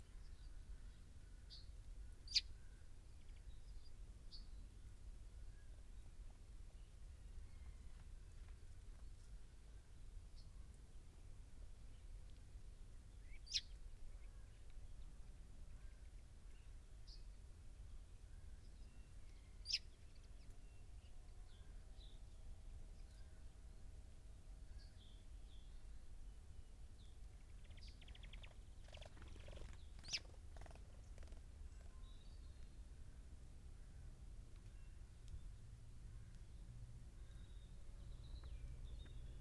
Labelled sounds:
Eurasian Tree Sparrow (Passer montanus)
- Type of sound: call
- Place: Ryedale District (near West Heslerton), North Yorkshire, England, United Kingdom
- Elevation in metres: 170
- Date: 2016-04-12 08:03